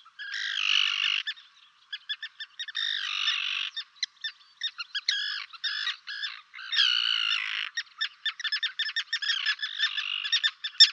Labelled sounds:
Common Tern (Sterna hirundo)
- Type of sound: call